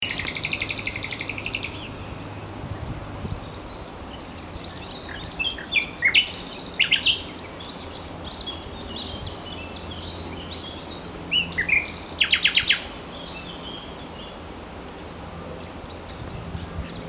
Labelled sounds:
Common Nightingale (Luscinia megarhynchos)
- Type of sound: song
- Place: Lampertheim, Fretterloch, Germany
- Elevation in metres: 80
- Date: 2014-04-15 12:00